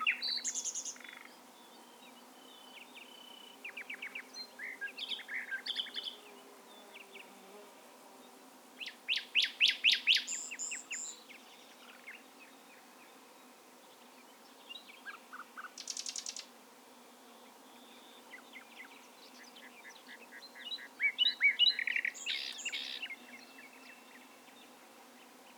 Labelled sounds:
Common Nightingale (Luscinia megarhynchos)
- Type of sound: song